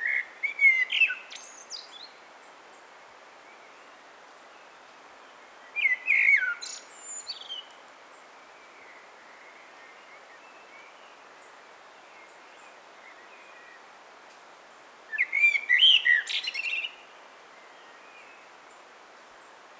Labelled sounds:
Common Blackbird (Turdus merula)
- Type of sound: song